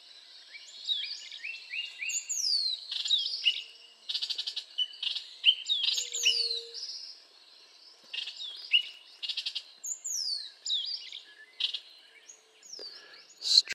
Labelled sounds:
Streak-backed Oriole (Icterus pustulatus)
- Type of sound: dawn song